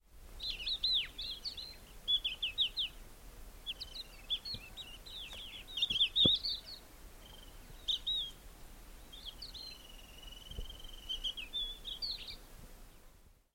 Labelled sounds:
Maghreb Lark (Galerida macrorhyncha)
- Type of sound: song
- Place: Rissani, Morocco
- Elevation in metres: 750
- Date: 2015-12-18 14:30